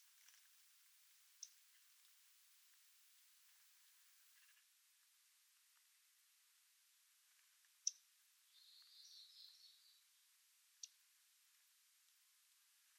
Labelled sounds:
Black-throated Grey Warbler (Setophaga nigrescens)